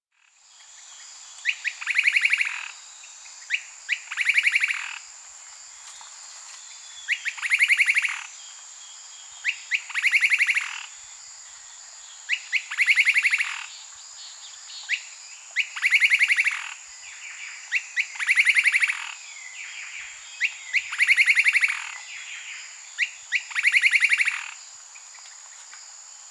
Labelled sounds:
Brown-rumped Foliage-gleaner (Automolus melanopezus)
- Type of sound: song
- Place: Amazon Manu Lodge, Madre de Dios, Peru
- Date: 2009-07-23 08:00
- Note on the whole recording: ID certainty 100%. (Archiv. tape 543 side A track 123 seq. A)